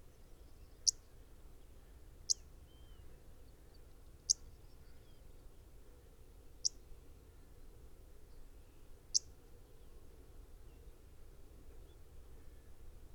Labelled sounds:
Corn Bunting (Emberiza calandra)